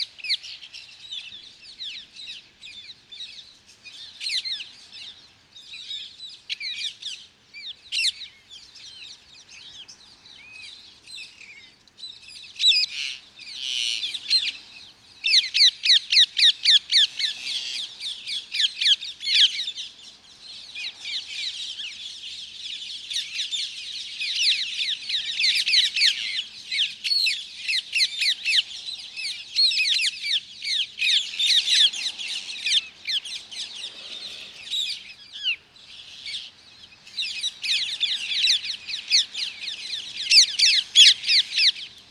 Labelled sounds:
Rose-ringed Parakeet (Psittacula krameri)
- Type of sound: call